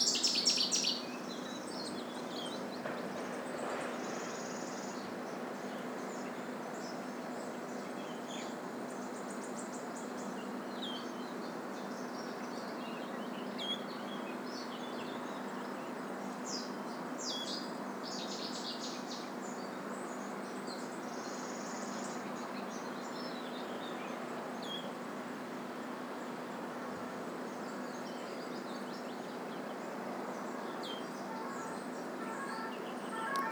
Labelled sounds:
Wood Warbler (Phylloscopus sibilatrix)
- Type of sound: call